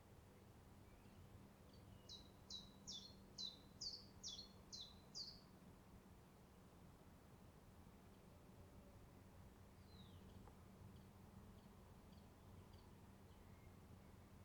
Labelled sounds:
Common Chiffchaff (Phylloscopus collybita)